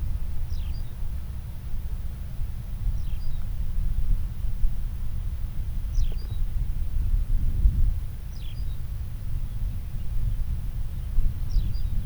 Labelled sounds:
Tawny Pipit (Anthus campestris)
- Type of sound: song